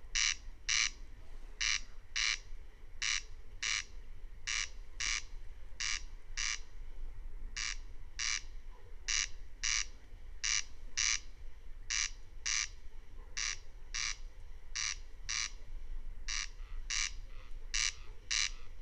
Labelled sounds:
Corn Crake (Crex crex)
- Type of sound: song